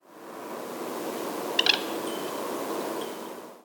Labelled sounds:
Common Moorhen (Gallinula chloropus)
- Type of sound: flight call
- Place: Hägendorf, Olten, Solothurn, Switzerland
- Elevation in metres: 500
- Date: 2019-03-26 23:58